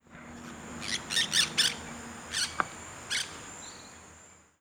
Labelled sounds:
Olive-throated Parakeet (Eupsittula nana)
- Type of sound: flight call
- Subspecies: astec
- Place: Puerto Viejo de Sarapiqui, Sarapiqui, Heredia Province, Costa Rica
- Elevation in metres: 40
- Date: 2017-11-13 07:00